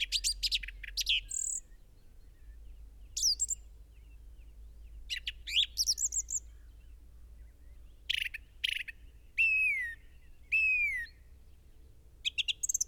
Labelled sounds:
Song Thrush (Turdus philomelos)
- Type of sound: song